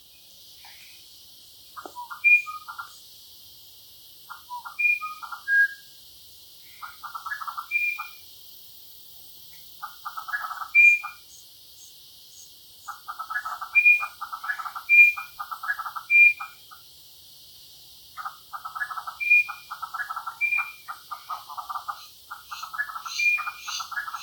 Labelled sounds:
Song Wren (Cyphorhinus phaeocephalus)
- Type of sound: call, duet, song
- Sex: female, male
- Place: San Carlos, Provincia de Alajuela, Costa Rica
- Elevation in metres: 550
- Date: 2021-09-12 11:00